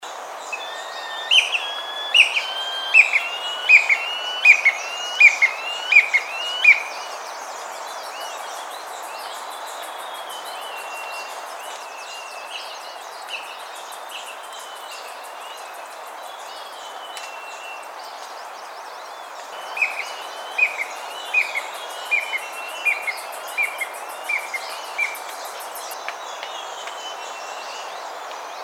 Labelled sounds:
Strong-billed Woodcreeper (Xiphocolaptes promeropirhynchus)
- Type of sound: song
- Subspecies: promeropirhynchus
- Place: Tandayapa Bird Lodge, Tandayapa Valley, Pichincha, Ecuador
- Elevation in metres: 1750
- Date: 2003-06-20 06:10
- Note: Last interval shortened